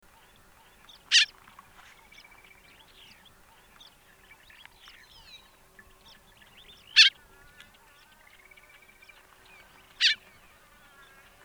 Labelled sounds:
Yellow-spotted Bush Sparrow (Gymnoris pyrgita)
- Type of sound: call
- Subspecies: pyrgita
- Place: Soda Plain, Ethiopia
- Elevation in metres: 1500
- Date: 2015-01-06 08:10
- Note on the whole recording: calls from a single bird in a tree in open, grazed savanna